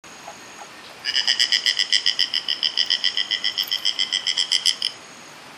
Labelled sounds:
Snail Kite (Rostrhamus sociabilis)
- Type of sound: alarm call, song
- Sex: male
- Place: Britânia, Goiás, Brazil
- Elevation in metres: 280
- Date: 2018-05-20 7:37